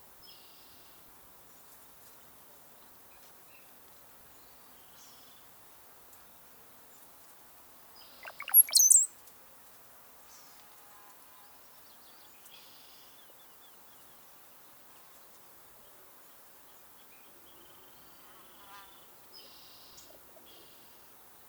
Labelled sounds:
Brown-headed Cowbird (Molothrus ater)
- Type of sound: song